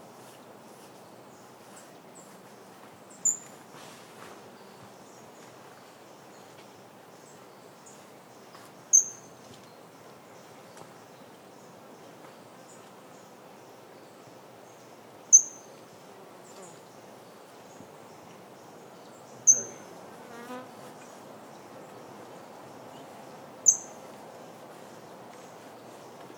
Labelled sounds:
Cordilleran Flycatcher (Empidonax occidentalis)
- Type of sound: call